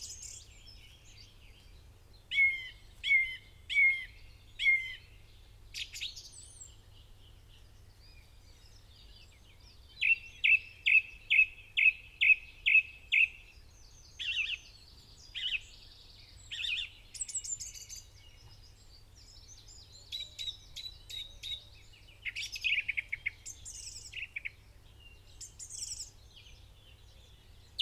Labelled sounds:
Song Thrush (Turdus philomelos)
- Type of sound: song